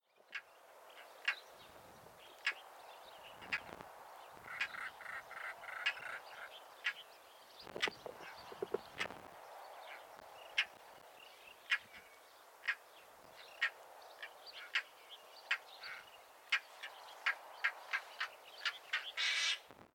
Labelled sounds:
European Roller (Coracias garrulus)
- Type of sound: call, flight call
- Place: Romitan District, Bukhara Region, Uzbekistan
- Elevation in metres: 180
- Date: 2019-06-02 11:00